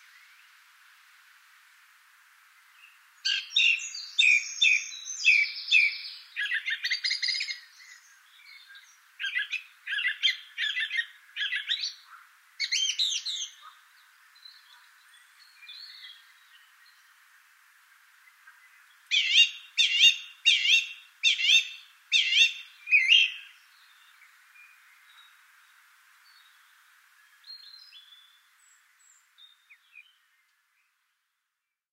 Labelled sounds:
Song Thrush (Turdus philomelos)
- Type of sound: song